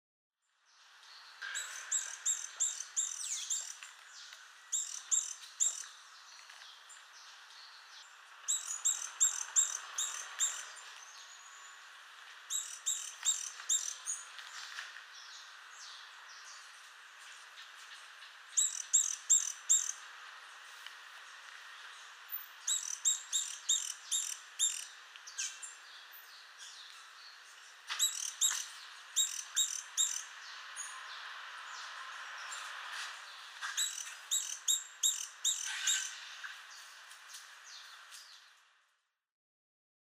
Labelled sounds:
Red-billed Emerald (Chlorostilbon gibsoni)
- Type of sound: call
- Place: Area urbana de la ciudad de Ibagué, Barrio Cantabria, Ibagué, Tolima, Colombia
- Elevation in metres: 1000
- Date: 2016-08-18 05:52